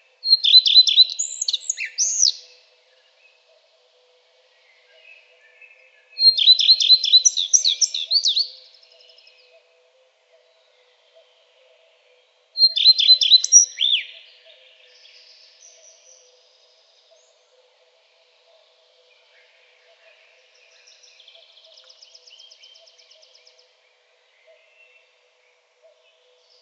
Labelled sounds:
Common Redstart (Phoenicurus phoenicurus)
- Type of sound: song